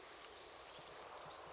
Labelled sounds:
Pallas's Reed Bunting (Emberiza pallasi)
- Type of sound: flight call
- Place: Argalant, Töv, Mongolia
- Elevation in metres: 1200
- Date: 2022-09-10 08:00